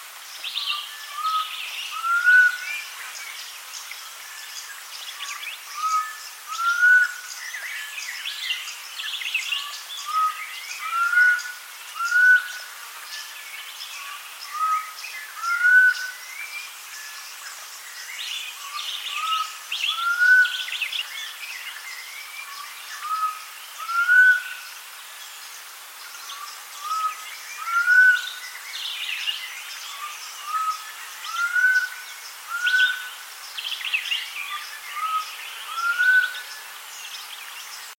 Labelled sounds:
Black Cuckoo (Cuculus clamosus)
- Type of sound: call
- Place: Grahamstown, Western District, Eastern Cape, South Africa
- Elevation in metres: 480
- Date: 2015-11-05 17:00
- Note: Bird heard calling from trees beside a stream in the late afternoon in spring. Note twice in the recording it makes a call with a fourth syllable